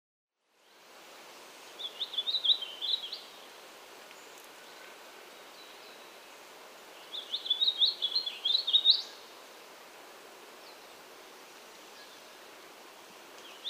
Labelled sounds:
Brown-capped Vireo (Vireo leucophrys)
- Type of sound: song
- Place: Reserva Forestal el Palmar - Casa, Corregimiento de Juntas, Ibagué, Tolima, Colombia
- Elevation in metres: 2100
- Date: 2017-06-26 12:24